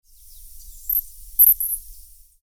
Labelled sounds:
Black Jacobin (Florisuga fusca)
- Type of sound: song
- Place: PN Itatiaia-Hotel Simon, Rio de Janeiro, Brazil
- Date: 2004-02-18